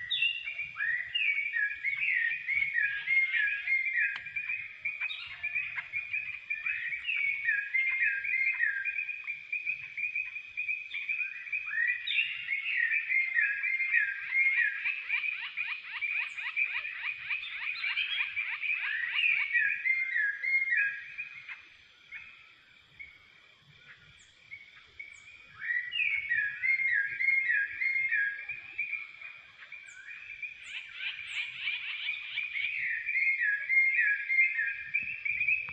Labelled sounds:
Rüppell's Robin-Chat (Cossypha semirufa)